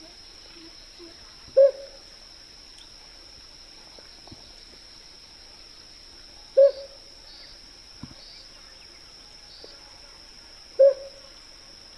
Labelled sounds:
Russet-crowned Motmot (Momotus mexicanus)
- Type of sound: call